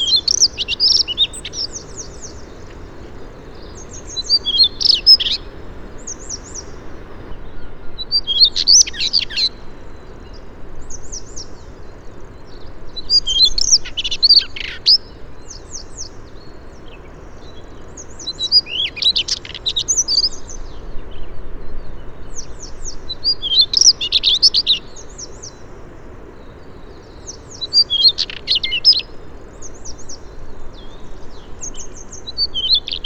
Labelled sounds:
Daurian Redstart (Phoenicurus auroreus)
- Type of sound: song